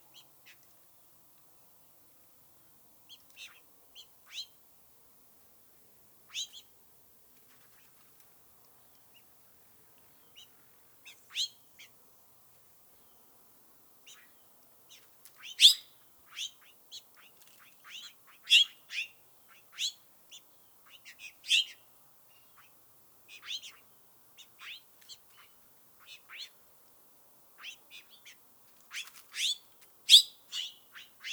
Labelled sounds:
Mexican Jay (Aphelocoma wollweberi)
- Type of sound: call